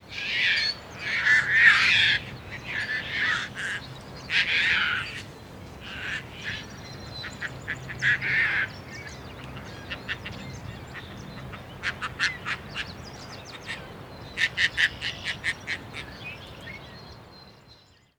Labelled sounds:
Caspian Tern (Hydroprogne caspia)
- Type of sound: flight call
- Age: adult
- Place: Tommy Thompson Park Floating Bridge (near Toronto), Toronto Division, Ontario, Canada
- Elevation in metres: 80
- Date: 2018-05-31 14:00
- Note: Neumann KMR82i. Flying overhead